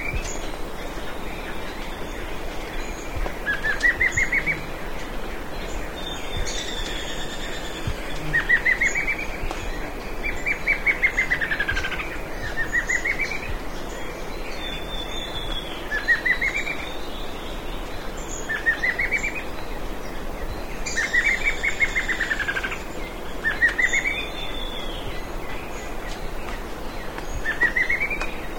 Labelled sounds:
Plain Antvireo (Dysithamnus mentalis)
- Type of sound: Rising calls and song